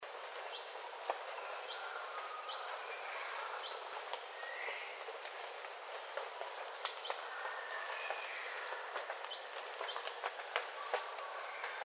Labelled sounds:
Choco Tyrannulet (Zimmerius albigularis)
- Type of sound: call
- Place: 17km NW Pedro Vicente Maldonado, Pichincha, Ecuador
- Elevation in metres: 370
- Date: 1997-07-16 07:30
- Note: Natural calls of distant bird. Tall secondary forest, some drip